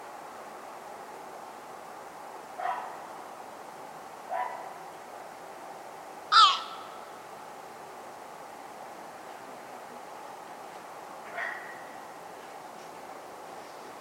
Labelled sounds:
Eurasian Bittern (Botaurus stellaris)
- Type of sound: flight call, nocturnal flight call
- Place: Bekemaheerd, Groningen, Groningen, Netherlands
- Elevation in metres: 0
- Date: 2021-10-10 01:30
- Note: Probably reacting on barking dog